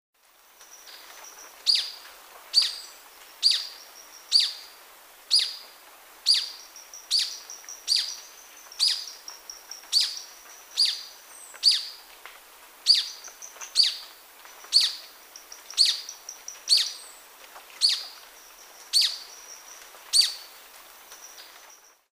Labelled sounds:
Golden-crowned Flycatcher (Myiodynastes chrysocephalus)
- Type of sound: call
- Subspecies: minor
- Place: Esmeraldas: San Vicente Alto, Cordillera de Lachas, Cotacachi-Cayapas Ecological Reserve, Ecuador
- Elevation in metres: 1750